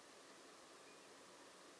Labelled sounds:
Common Ringed Plover (Charadrius hiaticula)
- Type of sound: call, flight call, nocturnal flight call
- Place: Sainte-Feyre, Creuse, Nouvelle-Aquitaine, France
- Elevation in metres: 440
- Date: 2021-08-12 04:42